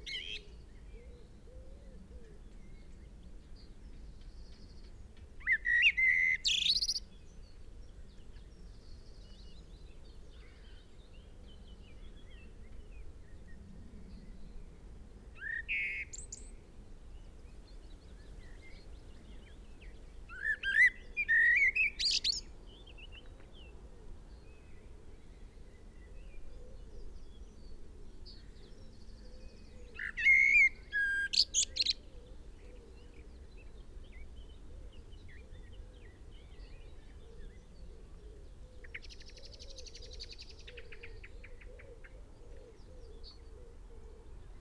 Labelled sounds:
Common Blackbird (Turdus merula)
- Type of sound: song